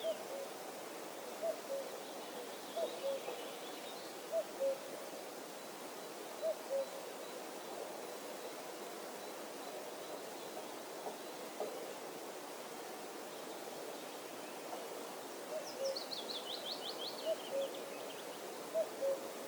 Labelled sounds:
Eurasian Blackcap (Sylvia atricapilla)
- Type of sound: alarm call, song
- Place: Bobingen / Schwettinger -in Bayern, Germany
- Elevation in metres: 516
- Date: 2019-05-14 08:30